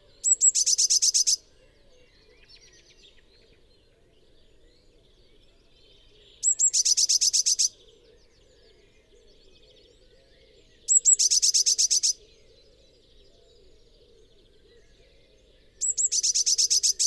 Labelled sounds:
Eurasian Blue Tit (Cyanistes caeruleus)
- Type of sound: call